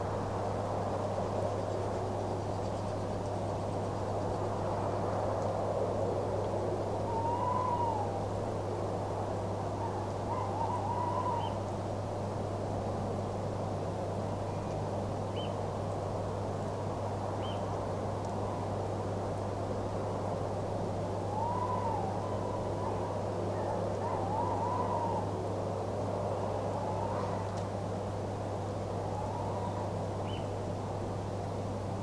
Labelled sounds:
Tawny Owl (Strix aluco)